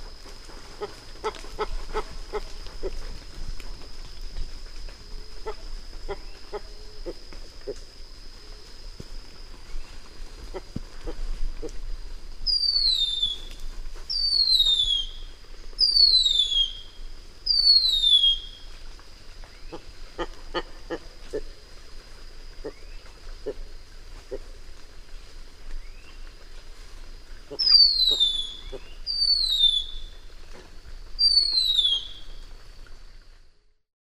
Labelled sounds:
Melodious Blackbird (Dives dives)
- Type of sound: call